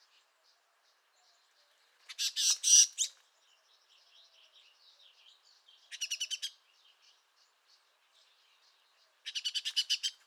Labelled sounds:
Bullock's Oriole (Icterus bullockii)
- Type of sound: begging call